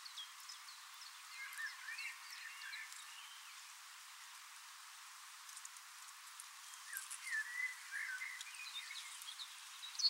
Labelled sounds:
Yellowhammer (Emberiza citrinella)
- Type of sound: song